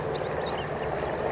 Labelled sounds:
Water Pipit (Anthus spinoletta)
- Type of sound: call
- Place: Gif-sur-Yvette, Essonne, Île-de-France, France
- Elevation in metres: 70
- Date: 2019-11-23 18:00